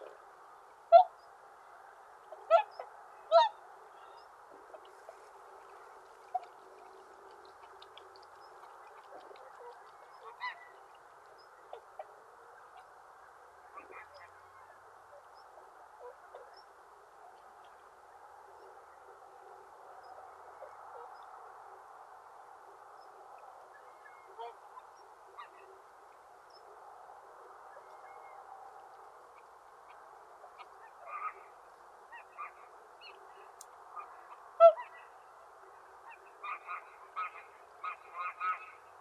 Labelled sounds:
Whooper Swan (Cygnus cygnus)
- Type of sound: call